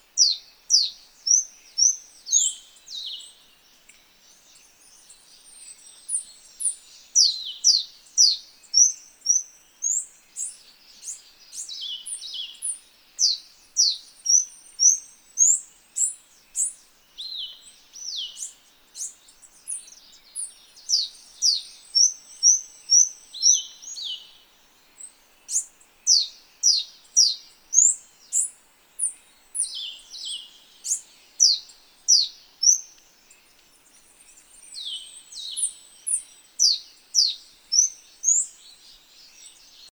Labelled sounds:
White-browed Hemispingus (Kleinothraupis auricularis)
- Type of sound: dawn song